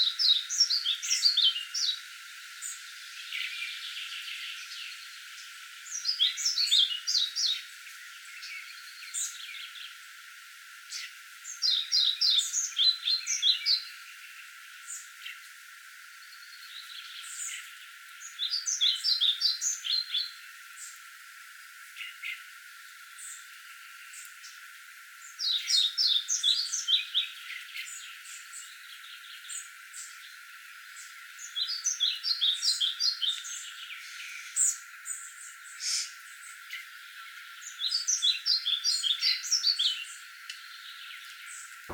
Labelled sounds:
European Pied Flycatcher (Ficedula hypoleuca)
- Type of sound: song